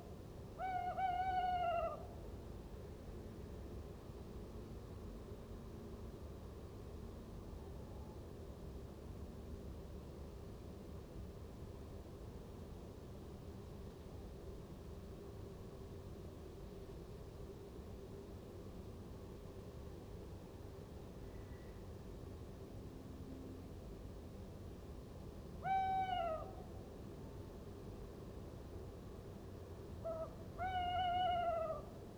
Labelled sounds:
Tawny Owl (Strix aluco)
- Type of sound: song